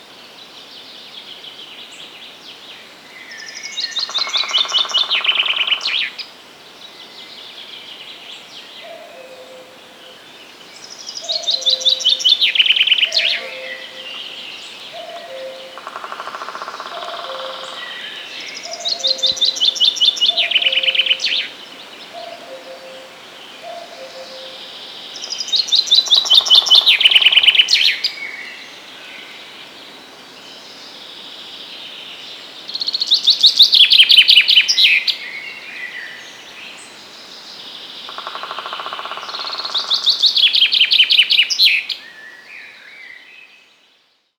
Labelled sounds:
White-backed Woodpecker (Dendrocopos leucotos)
- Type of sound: drumming